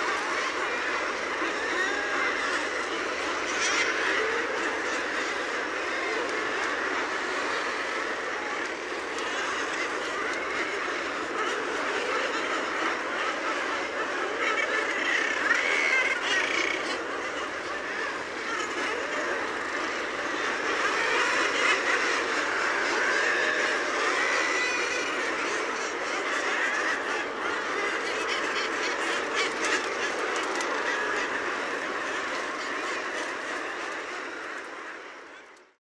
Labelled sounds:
Common Murre (Uria aalge)
- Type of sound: call